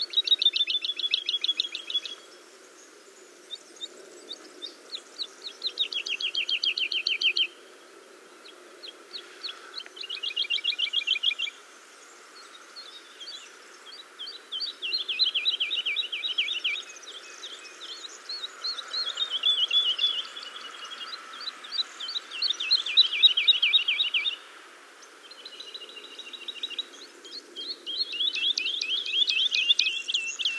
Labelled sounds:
Woodlark (Lullula arborea)
- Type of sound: song